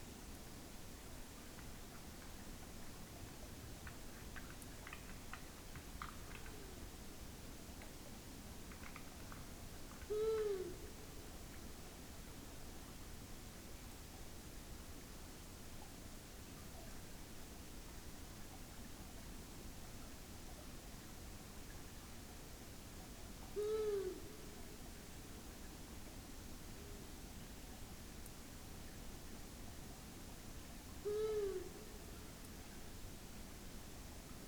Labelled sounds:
Long-eared Owl (Asio otus)
- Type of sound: song